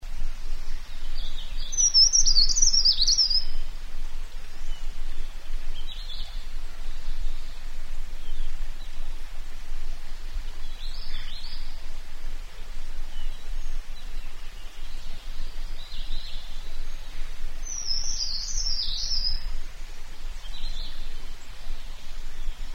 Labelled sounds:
Scaly-breasted Cupwing (Pnoepyga albiventer)
- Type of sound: song
- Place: Mandala Pass, Arunachal Pradesh, India
- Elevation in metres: 2500
- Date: 2011-04-15 09:00
- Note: Bird not seen. Same bird as XC100305